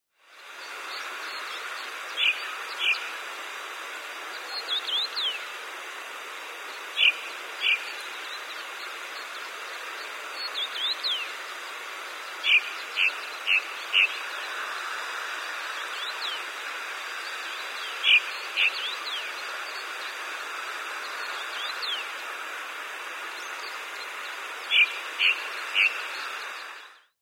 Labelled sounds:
Ring Ouzel (Turdus torquatus)
- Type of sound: call
- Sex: male
- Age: adult
- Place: Stepantsminda, Mtskheta-Mtianeti, Georgia
- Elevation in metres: 2900
- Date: 2022-05-12 10:00